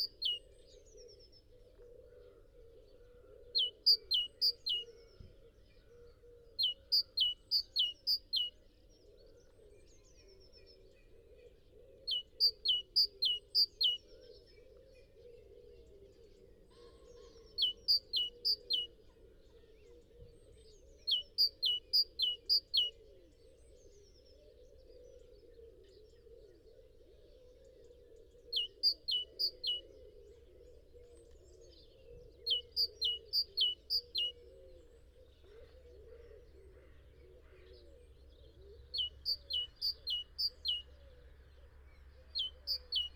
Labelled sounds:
Great Tit (Parus major)
- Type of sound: song